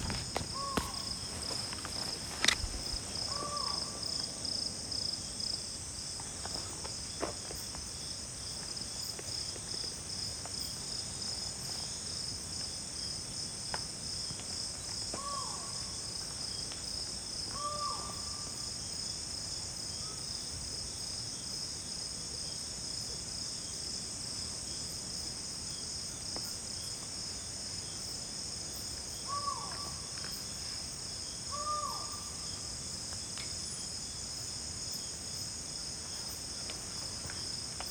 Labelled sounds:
Collared Forest Falcon (Micrastur semitorquatus)
- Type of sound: song
- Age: adult
- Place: La Crucecita, Santa María Huatulco, Oaxaca, Mexico
- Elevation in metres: 70
- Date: 2022-11-27 06:00
- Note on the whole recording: Original recording amplified 4x using EZAudioCut app